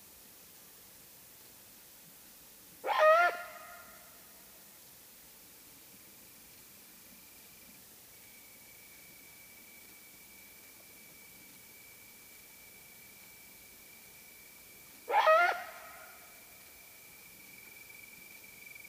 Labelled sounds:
Great Horned Owl (Bubo virginianus)